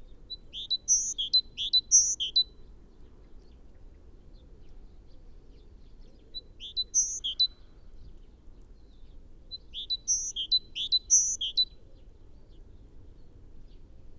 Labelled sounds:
Great Tit (Parus major)